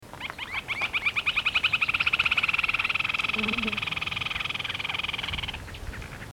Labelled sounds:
Red-shouldered Spinetail (Synallaxis hellmayri)
- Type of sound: song
- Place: Jati, State of Ceará, Brazil
- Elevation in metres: 360
- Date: 2007-01-26 15:00
- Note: reponse to playback